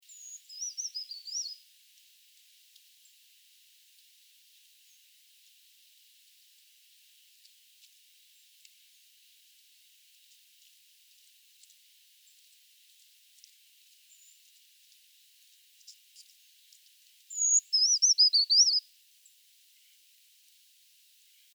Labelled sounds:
Brown Creeper (Certhia americana)
- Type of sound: song
- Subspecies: albescens
- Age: adult, uncertain
- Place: Rucker Canyon, Chiricahua Mountains, United States
- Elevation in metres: 1800
- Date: 2020-05-04 18:26
- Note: two songs, the first off mic, the second good; not seen